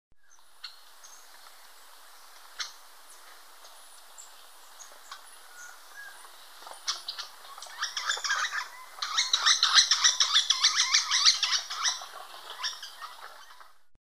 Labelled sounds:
Smoky-brown Woodpecker (Leuconotopicus fumigatus)
- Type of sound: calls
- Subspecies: fumigatus
- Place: Pichincha: Tandayapa ridge 3 km SSW Tandayapa, Ecuador
- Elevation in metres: 2000